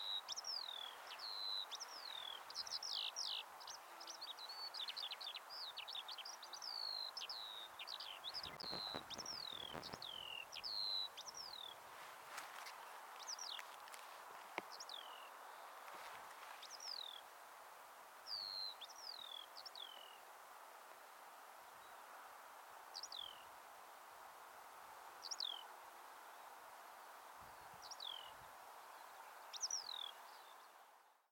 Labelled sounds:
Eurasian Skylark (Alauda arvensis)
- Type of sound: song